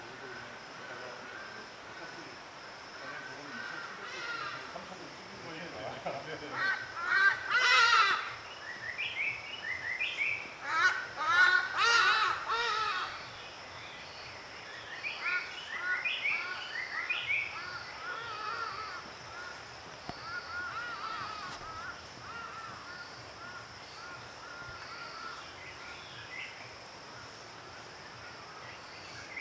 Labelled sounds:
Hadada Ibis (Bostrychia hagedash)
- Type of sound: call
- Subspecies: brevirostris
- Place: Naro Maro River Lodge, Kenya
- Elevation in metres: 2155
- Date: 2023-04-07 17:30